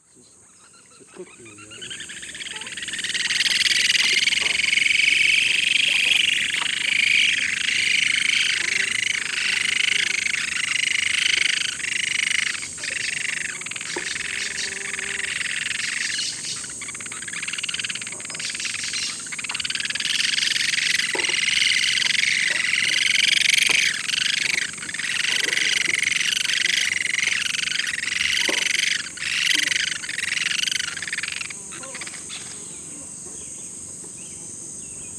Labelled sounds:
White-eared Jacamar (Galbalcyrhynchus leucotis)
- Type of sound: duet, song
- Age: adult
- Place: San Lorenzo, Loreto, Peru
- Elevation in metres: 160
- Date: 2022-11-06 16:30